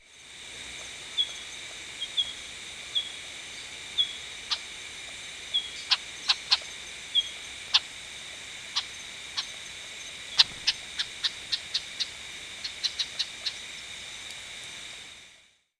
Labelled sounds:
Eastern Yellow Robin (Eopsaltria australis)
- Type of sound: call
- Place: Wrights Creek, New South Wales, Australia
- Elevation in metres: 10
- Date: 2015-03-19 19:00